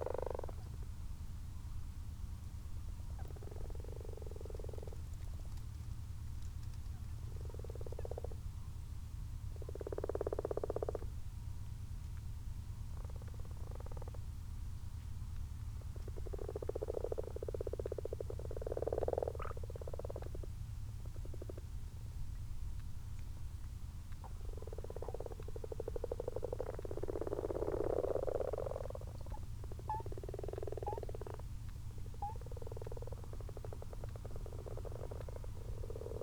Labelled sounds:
Common Frog (Rana temporaria)
- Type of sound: advertisement call